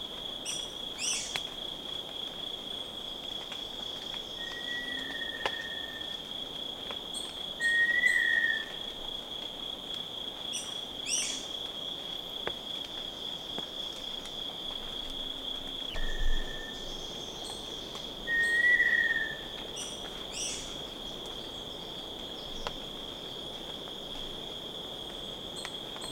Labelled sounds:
Little Tinamou (Crypturellus soui)
- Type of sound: song